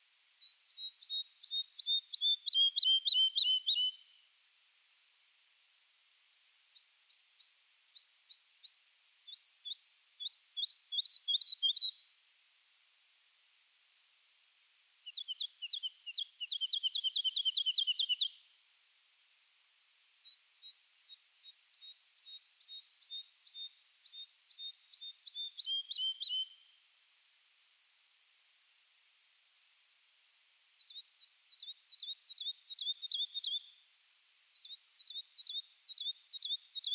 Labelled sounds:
Woodlark (Lullula arborea)